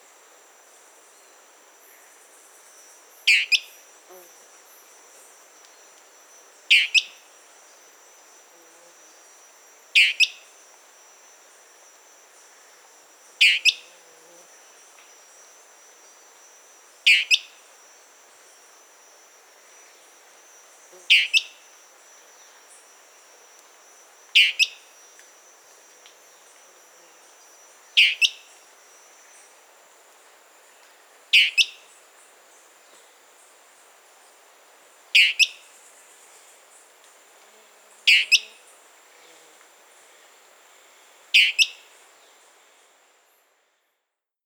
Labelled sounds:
Dwarf Tyrant-Manakin (Tyranneutes stolzmanni)
- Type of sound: song